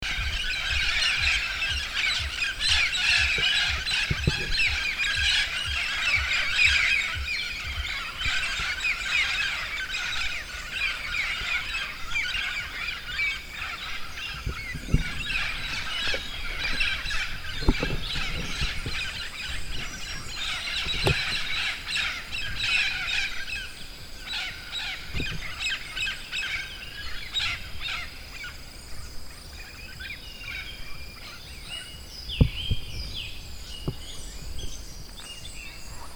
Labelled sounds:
Tucuman Amazon (Amazona tucumana)
- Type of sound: call
- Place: Alto del Monolito, PN Calilegua, Jujuy, Argentina
- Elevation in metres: 1900
- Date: 2013-01-25 11:00